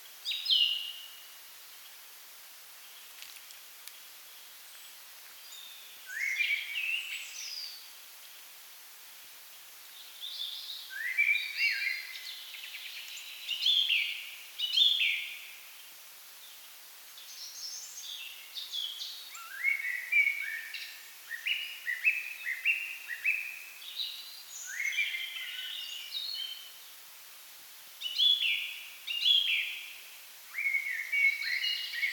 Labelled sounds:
Mistle Thrush (Turdus viscivorus)
- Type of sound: song